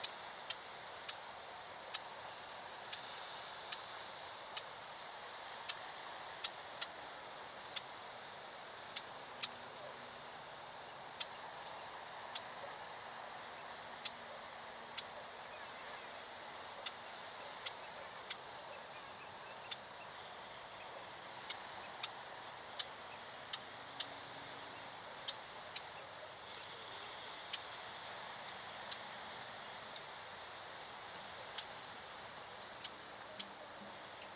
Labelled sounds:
Moustached Warbler (Acrocephalus melanopogon)
- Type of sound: call